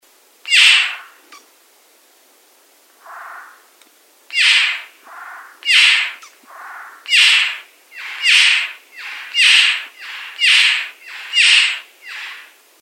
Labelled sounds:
Turquoise Jay (Cyanolyca turcosa)
- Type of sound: call
- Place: Yanacocha reserve, Pichincha, Ecuador
- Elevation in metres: 3500
- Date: 2001-01-07 10:30